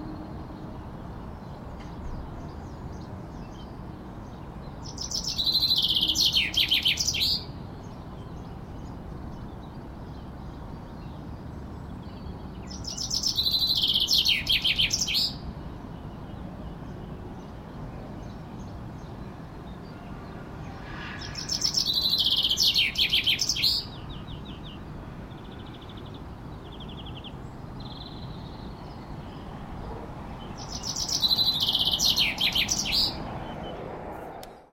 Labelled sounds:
Common Chaffinch (Fringilla coelebs)
- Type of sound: song